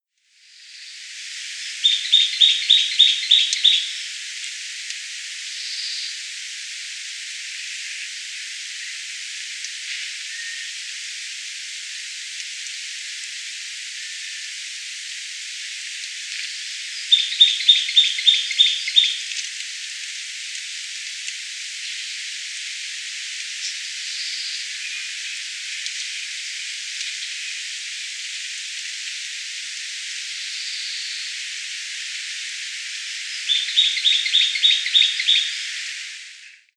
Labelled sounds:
Des Murs's Wiretail (Sylviorthorhynchus desmurii)
- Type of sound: call
- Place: Tranque Pitama, Chile
- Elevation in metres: 320
- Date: 2015-09-19 17:00
- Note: This bird was recorded in an area with Zarzamora (Rubus sp)